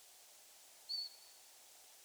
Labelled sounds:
Eurasian Coot (Fulica atra)
- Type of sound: nocturnal flight call
- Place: Nyköping Municipality, Södermanlands län, Sweden
- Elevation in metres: 30
- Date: 2023-04-07 01:55